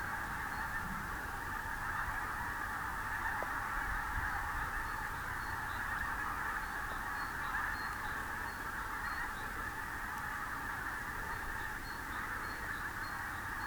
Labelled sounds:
Pink-footed Goose (Anser brachyrhynchus)